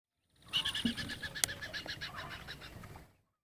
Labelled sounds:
Snail Kite (Rostrhamus sociabilis)
- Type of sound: song
- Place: Pão de Açúcar-Alagoas-Brasil, Brazil
- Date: 2012-02-10 0:03
- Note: gravado na lagoa do finado Armando Machado.Pão de Açúcar-alagoas-Brasil